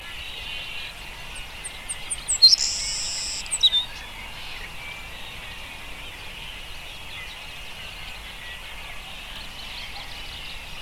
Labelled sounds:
Savannah Sparrow (Passerculus sandwichensis)
- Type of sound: song
- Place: Almoloya marshes, México, Mexico
- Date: 2003-04-19 07:00
- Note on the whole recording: ID certainty 100%. (Archiv. tape 169 side B track 20 seq. B)